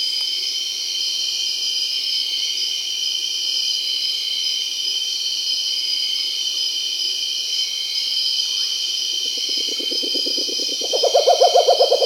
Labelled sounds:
Band-bellied Owl (Pulsatrix melanota)